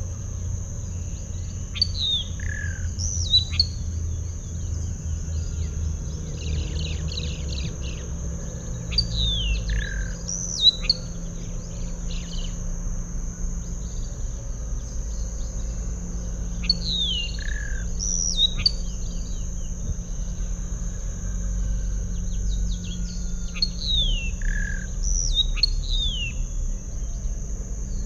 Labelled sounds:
Black Catbird (Melanoptila glabrirostris)
- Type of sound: song